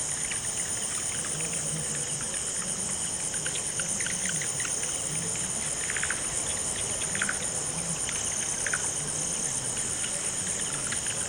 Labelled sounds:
Common Skittering Frog (Euphlyctis cyanophlyctis)